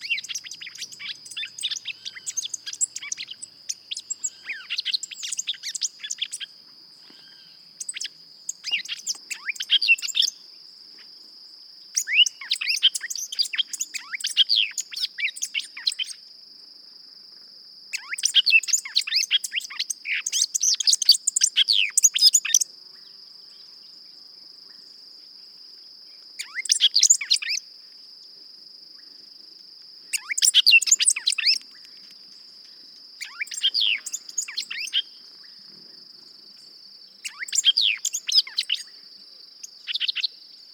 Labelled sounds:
Green-chinned Euphonia (Euphonia chalybea)
- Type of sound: song